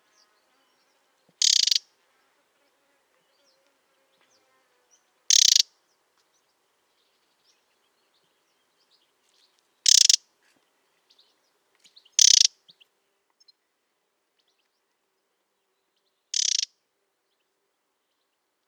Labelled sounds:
Moltoni's Warbler (Curruca subalpina)
- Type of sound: call
- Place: Rogliano, Haute-Corse, Corse, France
- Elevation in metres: 0
- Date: 2019-04-13 07:00